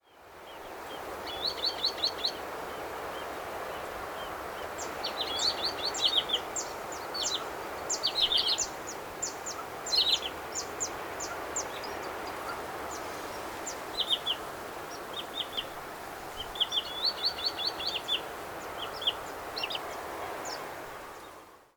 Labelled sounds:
Green Sandpiper (Tringa ochropus)
- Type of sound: call
- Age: juvenile
- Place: Sentina Natural Regional Reserve, San Benedetto del Tronto, AP, Italy
- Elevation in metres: 0
- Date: 2016-07-14 18:30
- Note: Two young birds among a small flock of Tringa glareola